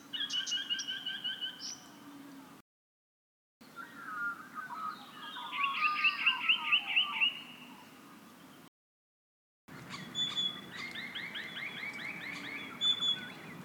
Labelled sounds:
Grey Shrikethrush (Colluricincla harmonica)
- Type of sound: song
- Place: Ferries McDonald Conservation Park, Monarto South, South Australia, Australia
- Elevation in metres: 60
- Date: 2022-03-27 06:00
- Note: Samples of three calls similar to those in XC766708 and XC715863. Also Grey Shrikethrush calls of the same type? (Compare the Sara Young's recording of a similar call in XC586209, and the forum discussion to this.) The actual times of the three calls are 06:11, 06:07, and 07:24 (ACST), respectively. All were recorded from the same position by the same microphones